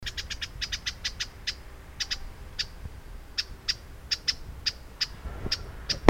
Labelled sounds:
Taiwan Bush Warbler (Locustella alishanensis)
- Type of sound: alarm call
- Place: 嘉義--竹崎光華頂笨仔第一鄰(Chiayi--Zhuqi Guanghua Dingbenzai Neighbor 1st), Taiwan
- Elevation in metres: 950
- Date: 2023-12-13 15:00